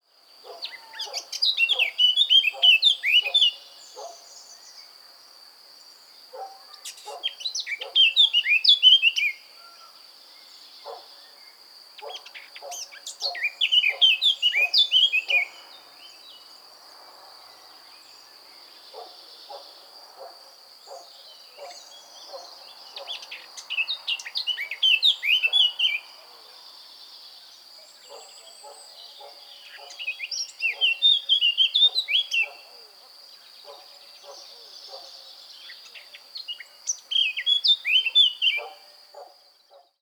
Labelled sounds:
Eurasian Blackcap (Sylvia atricapilla)
- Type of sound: song
- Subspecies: atricapilla
- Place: Andon, Alpes-Maritimes, Provence-Alpes-Côte d'Azur, France
- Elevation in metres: 1100
- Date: 2016-05-27 20:15